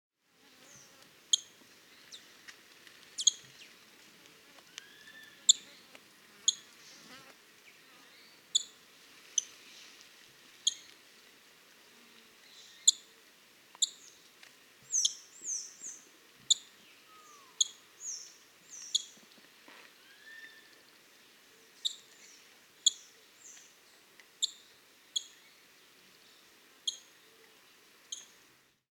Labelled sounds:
Mottle-cheeked Tyrannulet (Phylloscartes ventralis)
- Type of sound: call
- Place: Calilegua NP, Jujuy, Argentina
- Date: 2013-10-21 09:00